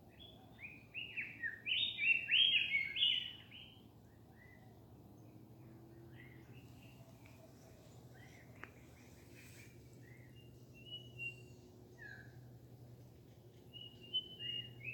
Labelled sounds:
Grey Whistler (Pachycephala simplex)
- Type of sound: song